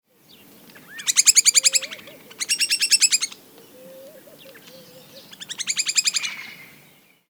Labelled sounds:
Cardinal Woodpecker (Dendropicos fuscescens)
- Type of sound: call
- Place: Bushwillow Estate, Vaalkop Dam Nature Reserve, near Beestekraal, North West, South Africa
- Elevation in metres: 1000
- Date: 2016-12-24 07:30
- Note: Getting excited in response to playback. A pair landed on a dead tree and called like this at intervals